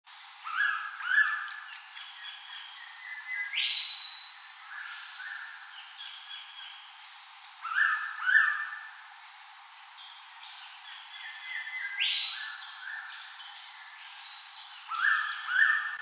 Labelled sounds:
Mangrove Pitta (Pitta megarhyncha)
- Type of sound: song
- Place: Tambon Bang Yai, Amphoe Kra Buri, Chang Wat Ranong, Thailand
- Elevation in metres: 50
- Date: 2018-04-18 11:00